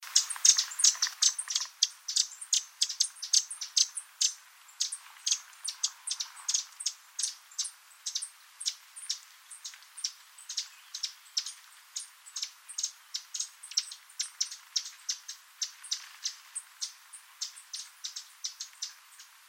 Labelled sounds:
Bolivian Brushfinch (Atlapetes rufinucha)
- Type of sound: call
- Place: Bosque Siberia, Santa Cruz, Bolivia
- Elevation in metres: 2600
- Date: 2015-05-05 08:00